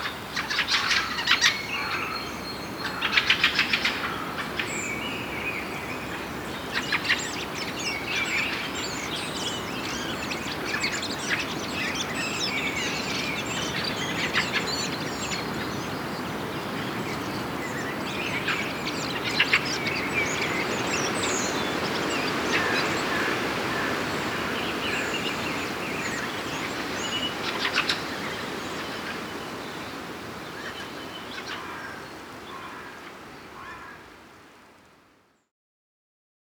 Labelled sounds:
Fieldfare (Turdus pilaris)